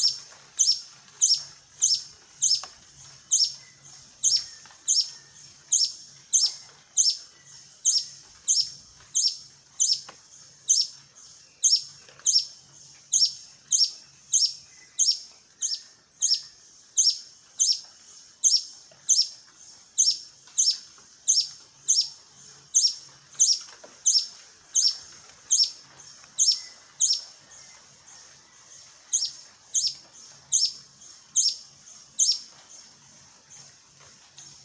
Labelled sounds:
Long-billed Hermit (Phaethornis longirostris)
- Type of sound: song